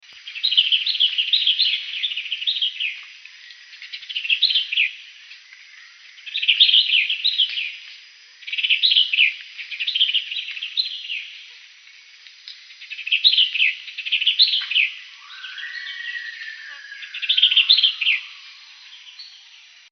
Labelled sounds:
Black-browed Triller (Lalage atrovirens)
- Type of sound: call
- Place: Nimbokrang, Indonesia
- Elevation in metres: 40
- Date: 2009-07-30